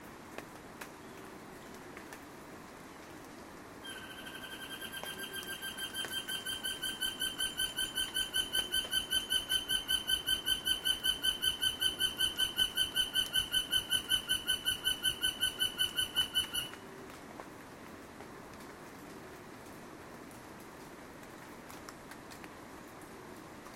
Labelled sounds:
Narino Tapaculo (Scytalopus vicinior)
- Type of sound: song
- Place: RNA Las Tangaras, Choco, Colombia
- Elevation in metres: 1800
- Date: 2011-02-09 8:34
- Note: Natural vocalisation. Distance to mic. 5m, seen